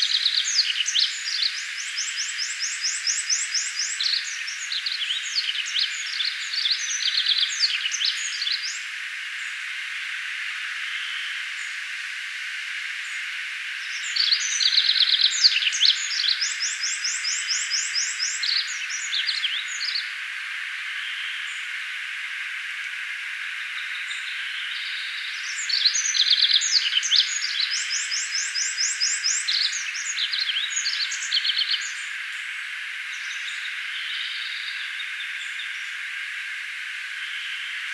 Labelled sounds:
Olive-backed Pipit (Anthus hodgsoni)
- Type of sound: song